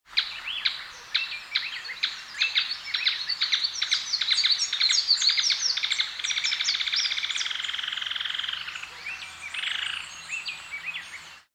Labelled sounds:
Ash-colored Tapaculo (Myornis senilis)
- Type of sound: song
- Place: R.N. Rio Blanco, Caldas, Colombia
- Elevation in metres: 2600
- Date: 2009-12-30 06:40